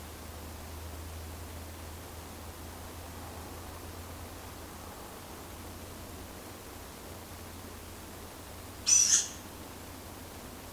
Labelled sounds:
Tawny Owl (Strix aluco)
- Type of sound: begging call